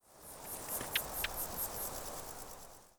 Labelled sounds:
Eastern Subalpine Warbler (Curruca cantillans)
- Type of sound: call
- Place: Monton de Trigo, Segovia, Castilla y León, Spain
- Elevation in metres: 2000
- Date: 2017-07-14 19:15